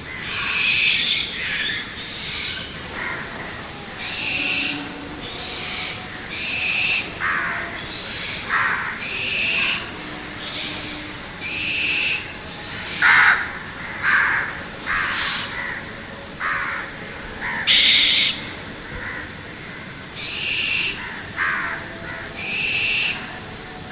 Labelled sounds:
Eastern Barn Owl (Tyto javanica)
- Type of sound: call